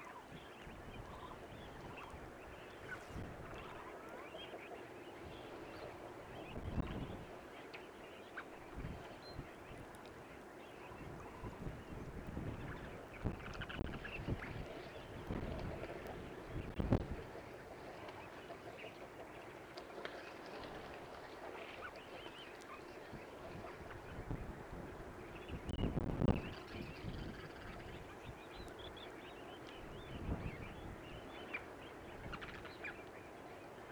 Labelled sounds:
Dunlin (Calidris alpina)